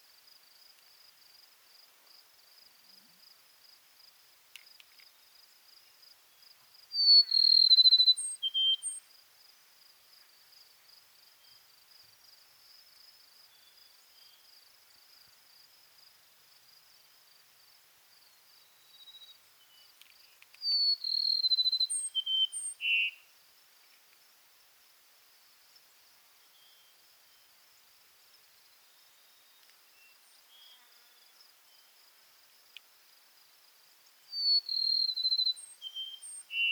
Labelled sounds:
Cassin's Sparrow (Peucaea cassinii)
- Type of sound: song